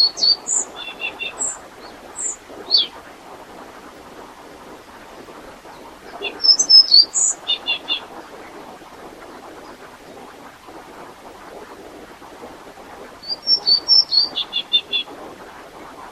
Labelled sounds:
Semicollared Flycatcher (Ficedula semitorquata)
- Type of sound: song